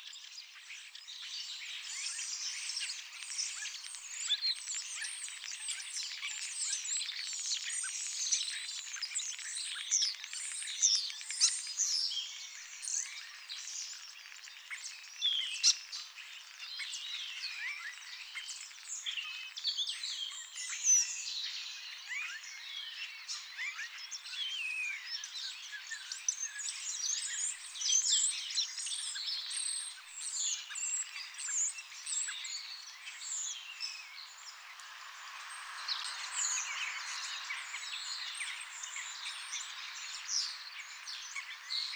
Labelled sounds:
Common Starling (Sturnus vulgaris)
- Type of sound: song
- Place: Valle du gesvres entre pont de forges et Pont de la Verriere, La Chapelle-sur-Erdre, Loire-Atlantique, Pays de la Loire, France
- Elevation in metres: 10
- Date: 2024-01-05 16:23